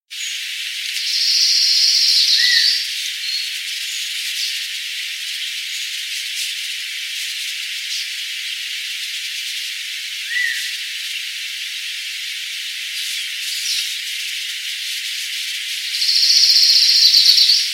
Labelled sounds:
Orange-crowned Warbler (Leiothlypis celata)
- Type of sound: song
- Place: Cornfield Nature Trail, Cibola National Wildlife Refuge, La Paz County, Arizona, United States
- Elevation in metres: 70
- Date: 2015-05-17 10:00